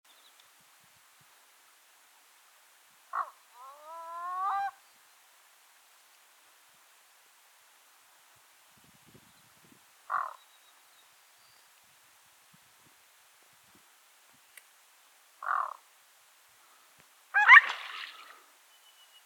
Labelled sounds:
Pacific Loon (Gavia pacifica)
- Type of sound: alarm call, call
- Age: adult
- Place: Ice Cut, North Slope, Alaska, United States
- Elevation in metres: 340
- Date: 2022-05-30 14:30
- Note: Nervous call and then something of an alarm call before diving